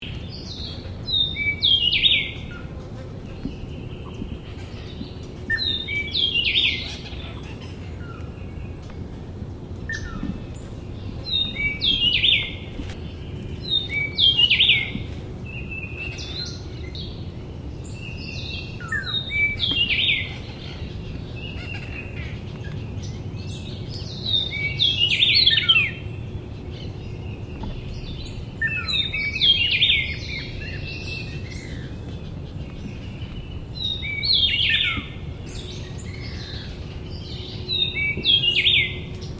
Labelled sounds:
Rufous-breasted Wren (Pheugopedius rutilus)
- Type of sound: song
- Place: Parque Metropolitano, Panama
- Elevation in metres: 150
- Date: 2006-12-31 10:00